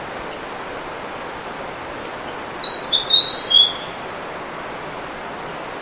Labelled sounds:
Rufous-tailed Fantail (Rhipidura phoenicura)
- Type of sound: song
- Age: adult
- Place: Gunung Gede National Park, Java, Indonesia
- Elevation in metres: 1800
- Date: 2016-04-06 09:30